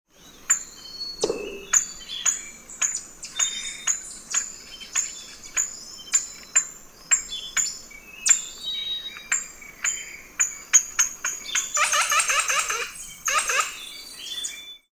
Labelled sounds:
Crimson-bellied Woodpecker (Campephilus haematogaster)
- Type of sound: call
- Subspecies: splendens
- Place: La Union Road, 6.5 km NW of Alto Tambo, Esmeraldas, Ecuador
- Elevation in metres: 650
- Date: 2012-02-21 8:50
- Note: Natural vocalization. One bird in distance drumming, other flying by calling